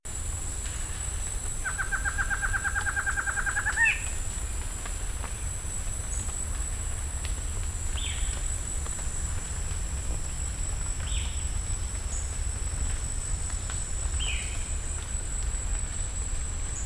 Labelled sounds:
Black-crowned Antshrike (Thamnophilus atrinucha)
- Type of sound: song
- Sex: female, male
- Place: Pipeline Road, Soberania National Park, Panama
- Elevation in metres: 70
- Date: 2017-06-28 07:43
- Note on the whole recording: Male (e.g., 0:01, 0:20, 0:43, 0:54, 2:40) and female (e.g., 0:46, 0:58, 2:42) called back and forth while foraging. Her songs were slightly higher and faster than his. Female wing flutter at 3:43. Recording was normalized to -3 dB